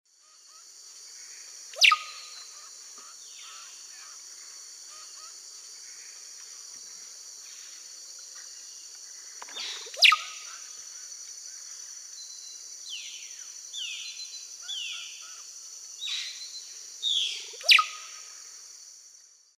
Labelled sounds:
Russet-backed Oropendola (Psarocolius angustifrons)
- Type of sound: song
- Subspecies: angustifrons
- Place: Orellana: 'Yuturi Lodge', s-bank Río Napo, Ecuador
- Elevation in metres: 220